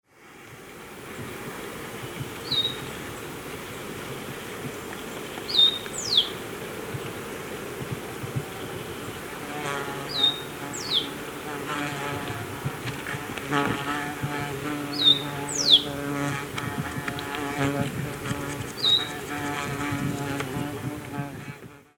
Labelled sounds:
Slaty Brushfinch (Atlapetes schistaceus)
- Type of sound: song
- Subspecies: schistaceus
- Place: Carchi: Cerro Mongus, Ecuador
- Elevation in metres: 3300
- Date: 1997-03-05 15:55